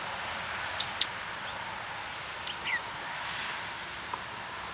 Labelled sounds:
Marsh Warbler (Acrocephalus palustris)
- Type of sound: song, subsong
- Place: Kandiküla, Tartu City, Tartu maakond, Estonia
- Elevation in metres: 60
- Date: 2020-07-05 05:00